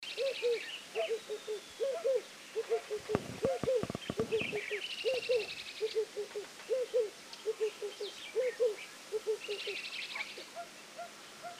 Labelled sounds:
Red-eyed Dove (Streptopelia semitorquata)
- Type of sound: call
- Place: Nature's Prime Island, Lake Bunyonyi, Kigezi District, Uganda
- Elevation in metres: 1965
- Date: 2010-06-30 16:15
- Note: probably this location